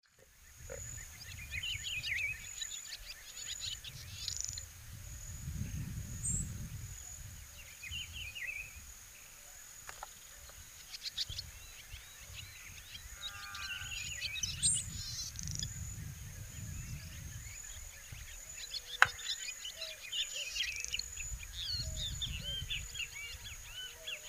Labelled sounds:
Barn Swallow (Hirundo rustica)
- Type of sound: call, song
- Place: Castelândia, Porteirão, Goiás, Brazil
- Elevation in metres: 420
- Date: 2015-02-01 08:30